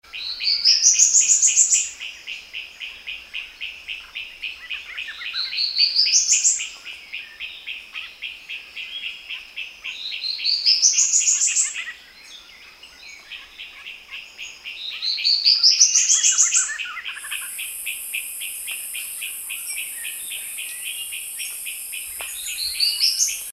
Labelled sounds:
Green Longtail (Urolais epichlorus)
- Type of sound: song
- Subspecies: cinderella
- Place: Mount Cameroon, Cameroon
- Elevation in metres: 1400
- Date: 2012-03-27
- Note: a pair moving through the underside of the canopy with a small bird party